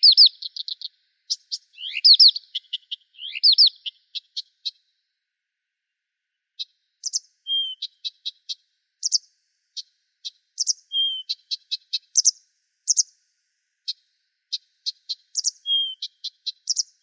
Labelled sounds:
Blyth's Reed Warbler (Acrocephalus dumetorum)
- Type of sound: song